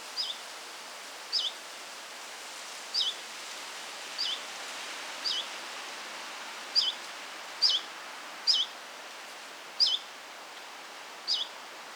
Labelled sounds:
Common Chiffchaff (Phylloscopus collybita)
- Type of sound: sweeoo call